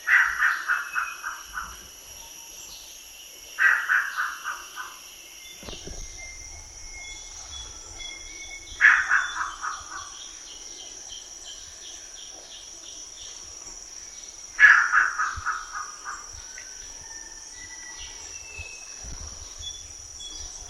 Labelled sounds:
Malayan Peacock-Pheasant (Polyplectron malacense)
- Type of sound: song